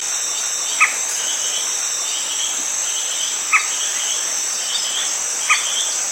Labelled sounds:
Pompadour Cotinga (Xipholena punicea)
- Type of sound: call
- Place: Roura, Montagne des Chevaux, French Guiana
- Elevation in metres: 110
- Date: 2019-02-16 17:00